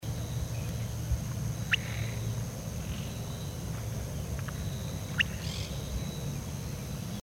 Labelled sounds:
Red-gartered Coot (Fulica armillata)
- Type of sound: call
- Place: Córdoba: Embalse, Argentina
- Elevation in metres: 537
- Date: 2015-02-02 08:15
- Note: On the water